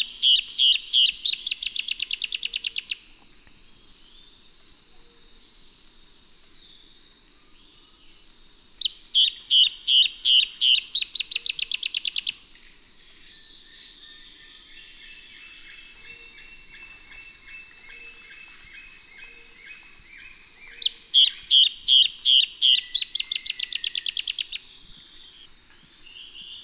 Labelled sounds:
Striated Antbird (Drymophila devillei)
- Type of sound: song